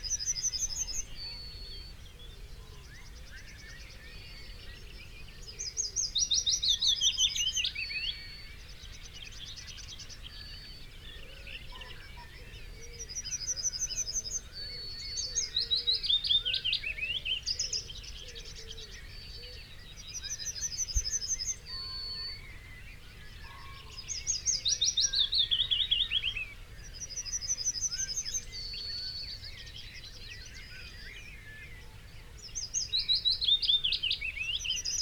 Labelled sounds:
Willow Warbler (Phylloscopus trochilus)
- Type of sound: song
- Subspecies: trochilus
- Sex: male
- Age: adult
- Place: Ryedale District, (near Helperthorpe), North Yorkshire, England, United Kingdom
- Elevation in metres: 80
- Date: 2020-05-09 04:30
- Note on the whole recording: Willow warbler song soundscape ... Luhd PM-01 binaural mics in binaural dummy head to Olympus LS 14 ... not filtered ... background noise ... taken from extended recording